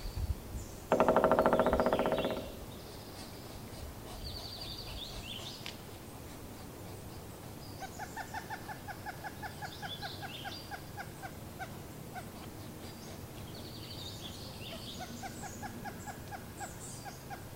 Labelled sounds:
Pileated Woodpecker (Dryocopus pileatus)